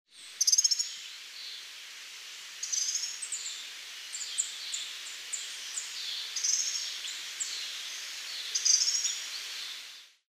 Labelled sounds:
African Dusky Flycatcher (Muscicapa adusta)